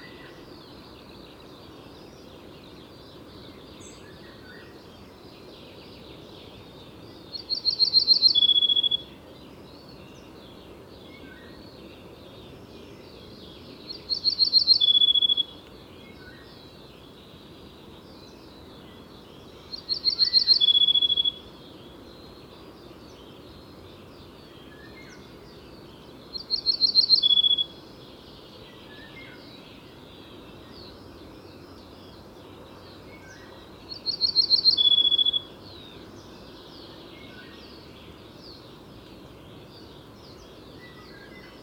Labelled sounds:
Ortolan Bunting (Emberiza hortulana)
- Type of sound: song